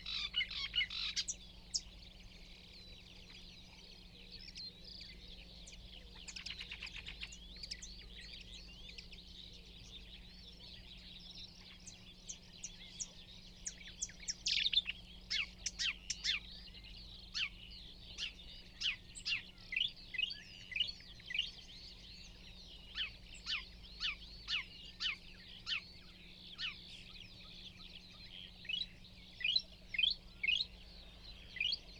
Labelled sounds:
Marsh Warbler (Acrocephalus palustris)
- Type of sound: song